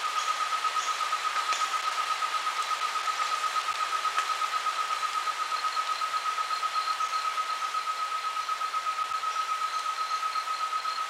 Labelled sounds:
Barred Antthrush (Chamaeza mollissima)
- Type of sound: song
- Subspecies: mollissima
- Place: La Suiza (sendero El Manzano), SFF Otun/Quimbaya, corregimiento La Florida, Pereira, Risaralda, Colombia
- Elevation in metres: 1700
- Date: 1999-03-19 12:00